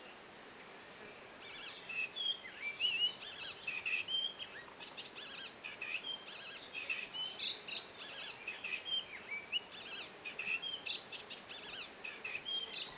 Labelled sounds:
Icterine Warbler (Hippolais icterina)
- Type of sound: song